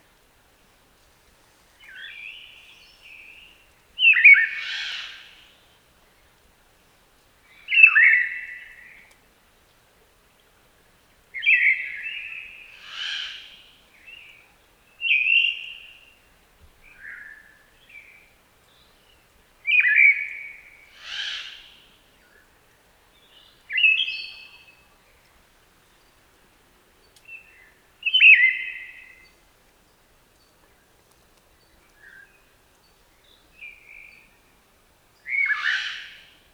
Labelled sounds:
Amami Thrush (Zoothera major)
- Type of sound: song